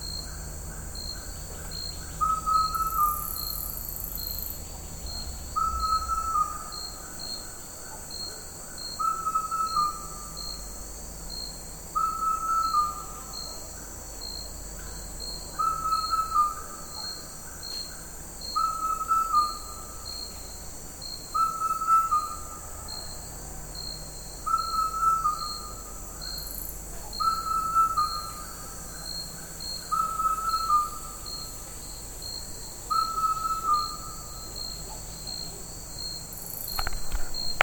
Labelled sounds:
Indian Cuckoo (Cuculus micropterus)
- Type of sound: call